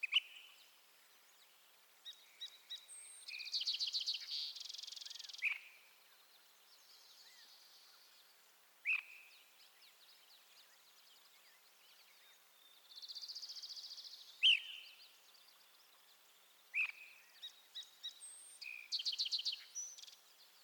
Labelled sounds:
Ash-throated Flycatcher (Myiarchus cinerascens)
- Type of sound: call